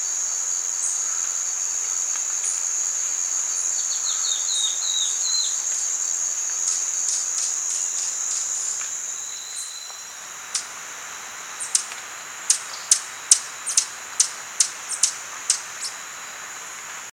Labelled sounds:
Crimson Topaz (Topaza pella)
- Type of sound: call